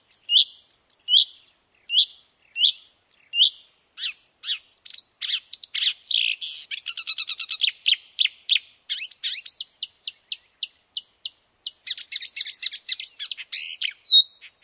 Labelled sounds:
Marsh Warbler (Acrocephalus palustris)